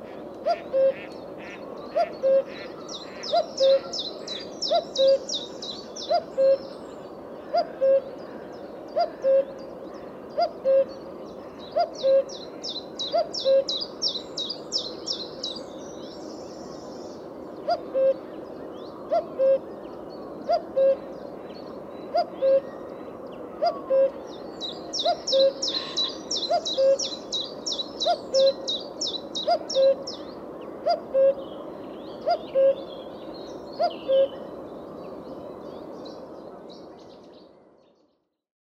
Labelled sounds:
Common Cuckoo (Cuculus canorus)
- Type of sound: song